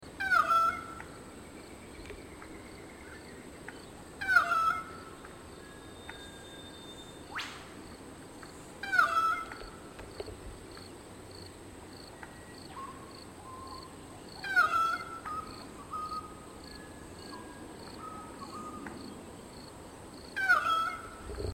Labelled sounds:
Pied Currawong (Strepera graculina)
- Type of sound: call
- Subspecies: graculina
- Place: Tweed Heads South, New South Wales, Australia
- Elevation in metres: 0
- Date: 2014-12-30 08:00
- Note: A bird calling from a forest